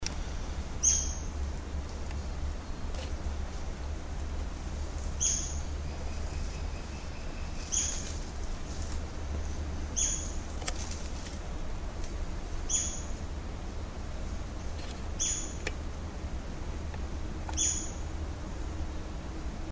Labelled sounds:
Russet-winged Spadebill (Platyrinchus leucoryphus)
- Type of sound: call
- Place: Garuva, SC, Brazil
- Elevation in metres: 100
- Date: 2010-10-06